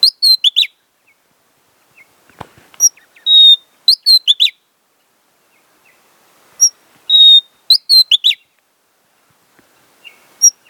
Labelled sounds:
Western Bristlebird (Dasyornis longirostris)
- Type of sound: song
- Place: Arpenteur Nature Reserve, Cheynes Beach, Western Australia, Australia
- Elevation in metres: 30
- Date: 2016-10-18 07:00
- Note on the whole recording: Bird singing close by and visible for much of the time during which I made three recordings. It was missing the remiges of its left wing, the new incoming feathers with long sheaths. Right wing was fully feathered. Singing in both dead and live shrubs in heath, up to 1 m above ground. Same individual as in XC393686